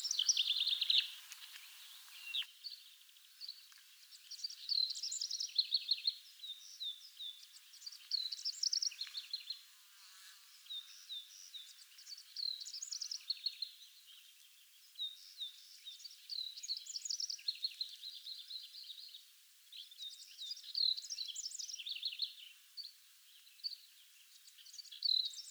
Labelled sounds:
American Dusky Flycatcher (Empidonax oberholseri)
- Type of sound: song